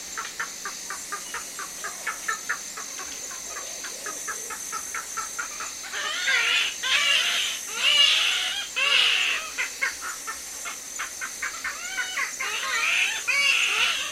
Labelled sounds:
Isabelline Bush-hen (Amaurornis isabellina)
- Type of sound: call
- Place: Tangkoko Nature Reserve, Sulawesi, Indonesia
- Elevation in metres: 10
- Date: 2013-09-20 16:30